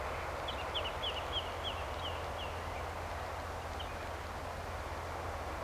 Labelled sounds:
Common Redshank (Tringa totanus)
- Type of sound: nocturnal flight call, song
- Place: Île-de-Sein, Finistère, Bretagne, France
- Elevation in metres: 0
- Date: 2020-09-02 02:00